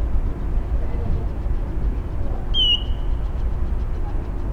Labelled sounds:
European Golden Plover (Pluvialis apricaria)
- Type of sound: nocturnal flight call
- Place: Arrondissement de Meaux (near Mouroux), Seine-et-Marne, Île-de-France, France
- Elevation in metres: 110
- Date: 2024-01-31 18:27